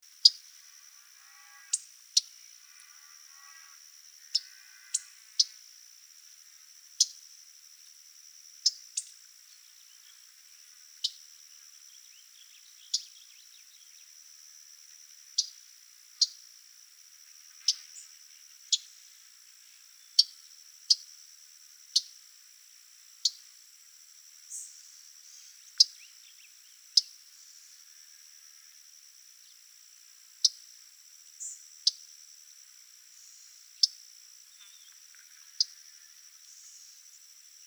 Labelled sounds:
MacGillivray's Warbler (Geothlypis tolmiei)
- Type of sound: call
- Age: adult
- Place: San Simon Cienega, Cochise County, Arizona, United States
- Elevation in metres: 1100
- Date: 2022-09-10 07:59
- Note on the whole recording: calls from a migrant; some Lazuli Bunting chips in the early part